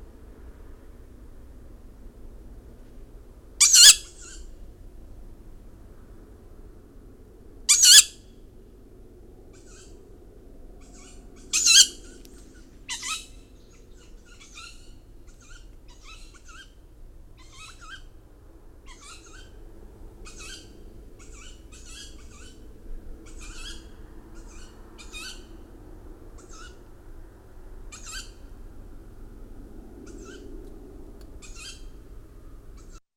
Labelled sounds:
Tawny Owl (Strix aluco)
- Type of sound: begging call